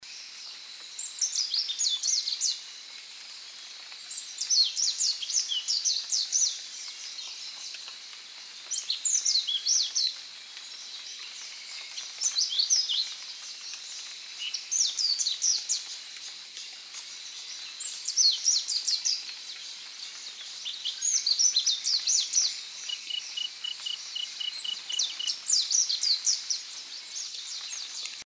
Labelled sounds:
Warbling White-eye (Zosterops japonicus)
- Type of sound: dawn song
- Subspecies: vulcani
- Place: New Bataan, Compostela Valley, Davao Region, Philippines
- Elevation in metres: 1100
- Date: 2020-02-15 05:36